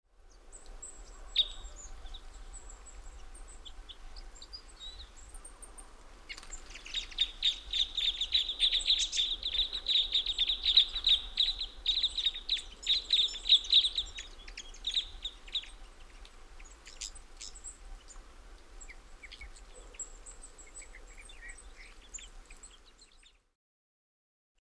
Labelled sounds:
Red Crossbill (Loxia curvirostra)
- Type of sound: alarm call, call, flight call
- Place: Mława (near Mlawa), Mława County, Masovian Voivodeship, Poland
- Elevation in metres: 160
- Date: 2017-01-15 11:00